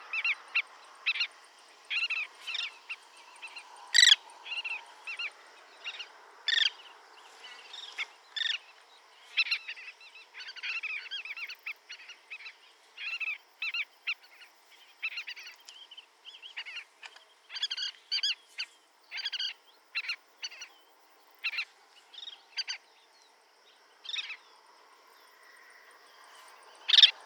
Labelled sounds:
Collared Pratincole (Glareola pratincola)
- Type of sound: call, flight call, song
- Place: Arles, Bouches-du-Rhône, Provence-Alpes-Côte d'Azur, France
- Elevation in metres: 0
- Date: 2017-07-09 16:00